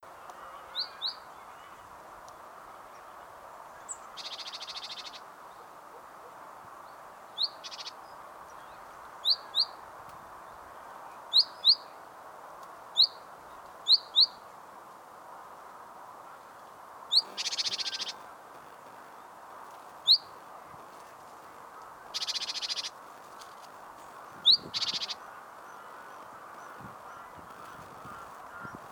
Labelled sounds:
Great Tit (Parus major)
- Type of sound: call
- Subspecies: major
- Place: Oudewater, Oudewater, Utrecht, Netherlands
- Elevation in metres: 0
- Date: 2019-10-19 09:15